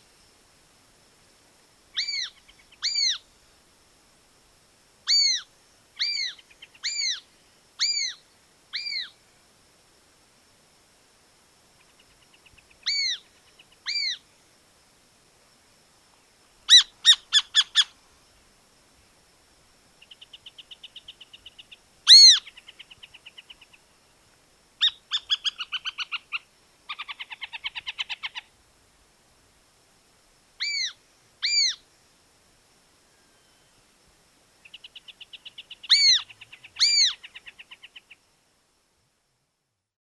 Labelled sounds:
Cinereous Harrier (Circus cinereus)
- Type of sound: call